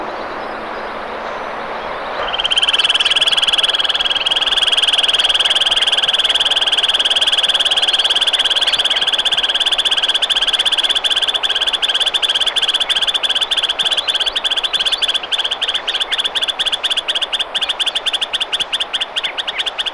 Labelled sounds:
Merida Tapaculo (Scytalopus meridanus)
- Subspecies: meridanus